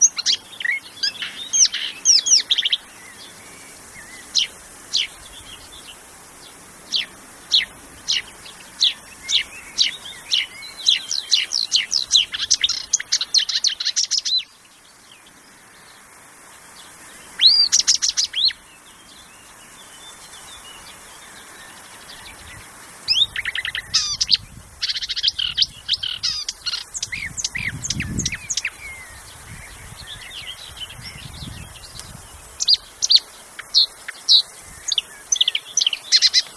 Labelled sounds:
Marsh Warbler (Acrocephalus palustris)
- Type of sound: song